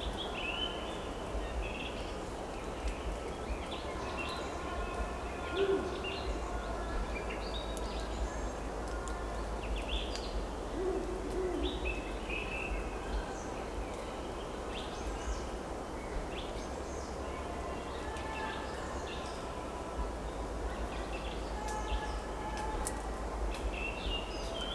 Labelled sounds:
Ural Owl (Strix uralensis)